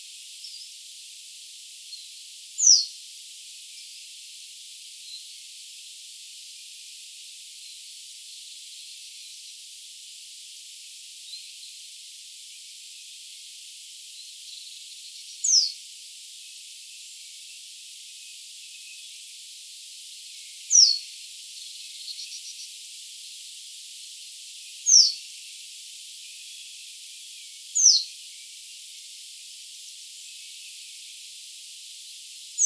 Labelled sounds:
Common Reed Bunting (Emberiza schoeniclus)
- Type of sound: call